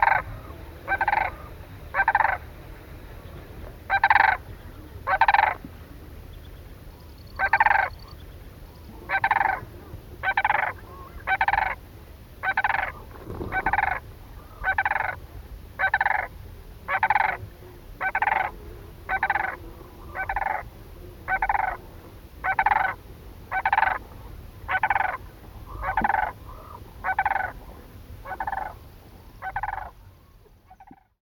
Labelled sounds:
Sandhill Crane (Antigone canadensis)
- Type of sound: alarm call